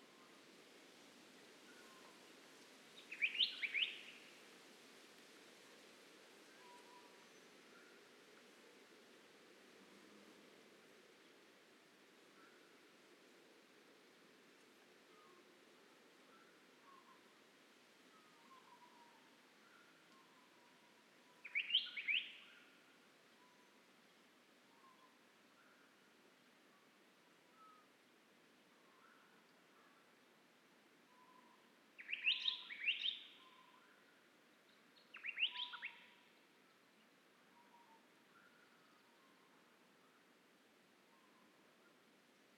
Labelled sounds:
White-plumed Honeyeater (Ptilotula penicillata)